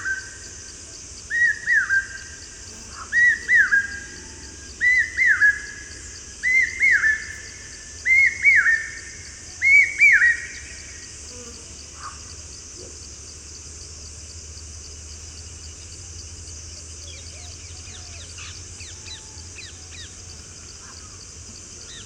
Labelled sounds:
Common Hawk-Cuckoo (Hierococcyx varius)
- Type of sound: song